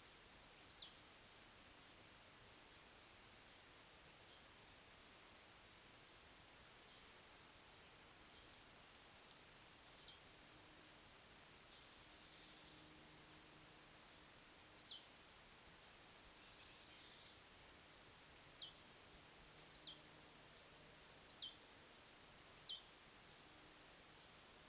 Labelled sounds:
Common Chiffchaff (Phylloscopus collybita)